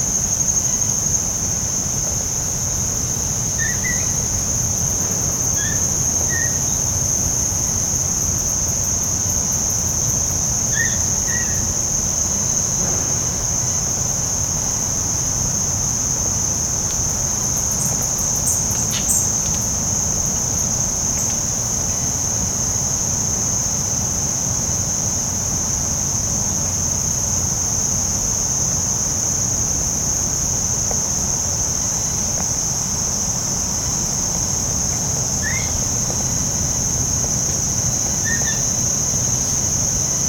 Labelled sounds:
Blue Jay (Cyanocitta cristata)
- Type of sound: call